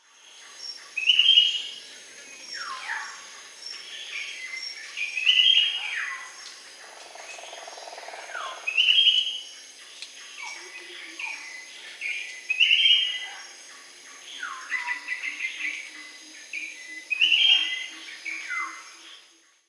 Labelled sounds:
Spectacled Bulbul (Ixodia erythropthalmos)
- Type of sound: call
- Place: Lower Kinabatangan River, Sabah, Borneo, Malaysia
- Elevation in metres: 20
- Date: 2015-07-22 08:00